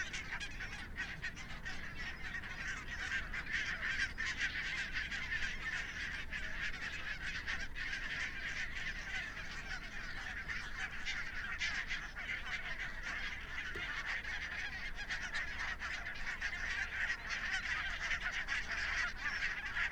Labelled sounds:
Barnacle Goose (Branta leucopsis)